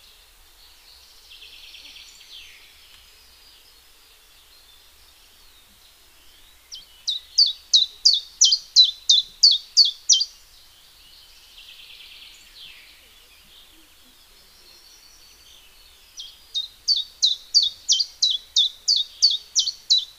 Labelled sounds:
Common Chiffchaff (Phylloscopus collybita)
- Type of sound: song